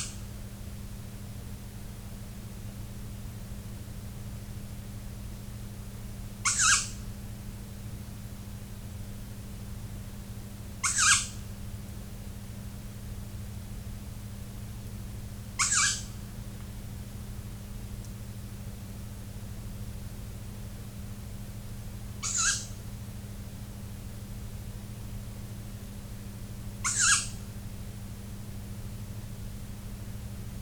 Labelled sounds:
Tawny Owl (Strix aluco)
- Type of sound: begging call